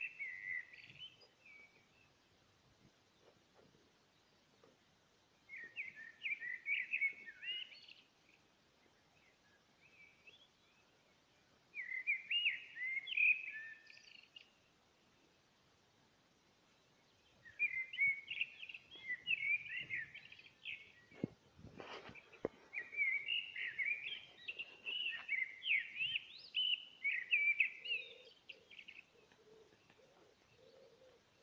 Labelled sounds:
Common Blackbird (Turdus merula)
- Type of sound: song